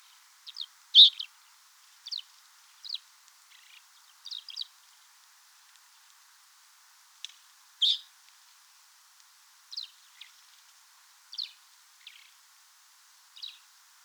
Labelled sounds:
Common Reed Bunting (Emberiza schoeniclus)
- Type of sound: "dzieuh" call, call
- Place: Corbreuse, Essonne, Île-de-France, France
- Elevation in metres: 150
- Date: 2020-01-18 09:00